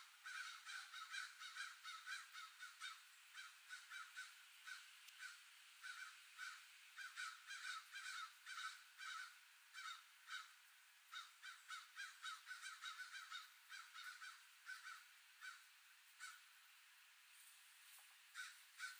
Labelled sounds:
American Crow (Corvus brachyrhynchos)